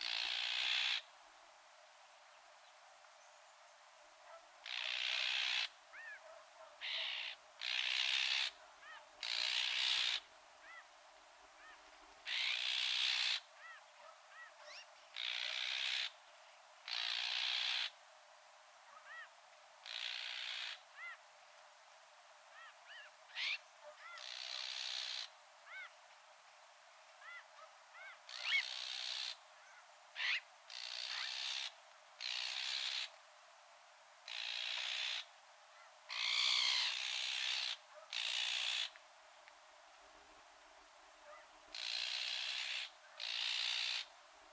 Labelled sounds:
Iberian Magpie (Cyanopica cooki)
- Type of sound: call